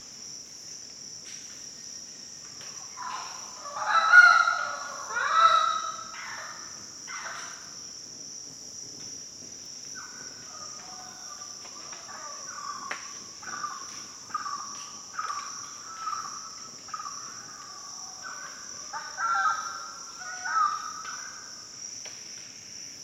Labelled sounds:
Orange-footed Scrubfowl (Megapodius reinwardt)
- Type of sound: call
- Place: Daintree, Queensland, Australia
- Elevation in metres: 20
- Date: 2013-11-07 07:30